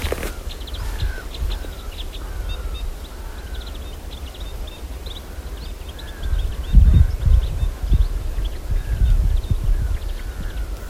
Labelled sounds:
Two-barred Crossbill (Loxia leucoptera)
- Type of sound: flight call
- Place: Falsterbo, Knösen-point, Sweden
- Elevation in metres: 0
- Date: 2020-10-16 10:53